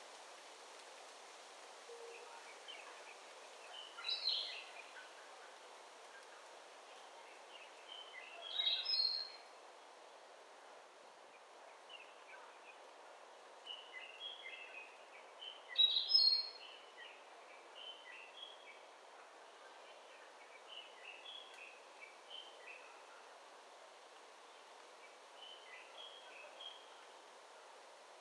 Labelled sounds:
Narcissus Flycatcher (Ficedula narcissina)
- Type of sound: song